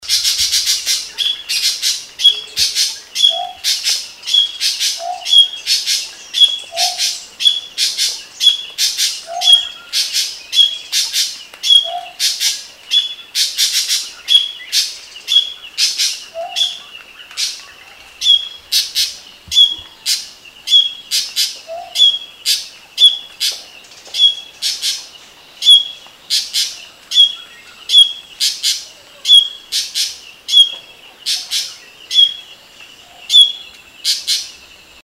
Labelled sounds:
Sharpe's Drongo (Dicrurus sharpei)
- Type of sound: alarm call
- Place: Mankon Sacred Forest, Mankon, Cameroon
- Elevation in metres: 1300
- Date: 2012-04-03
- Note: after playback of XC99706